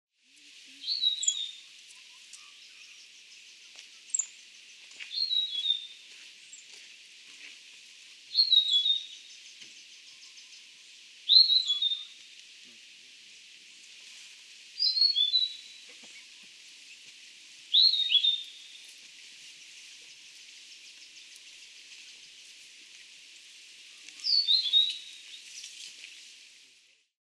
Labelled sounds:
Grey-headed Canary-flycatcher (Culicicapa ceylonensis)
- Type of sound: song
- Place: Horton Plains, Sri Lanka
- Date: 2016-03-24 6:30